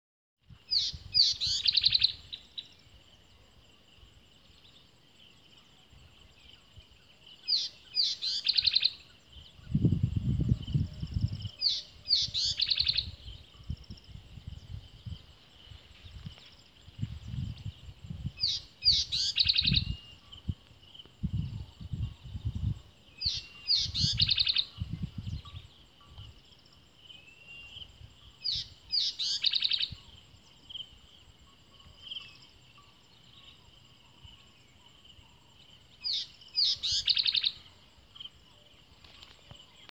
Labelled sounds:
Rattling Cisticola (Cisticola chiniana)
- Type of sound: song
- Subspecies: victoria
- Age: adult
- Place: Gembe Hills, Kenya
- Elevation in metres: 1180
- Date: 2020-03-05 18:00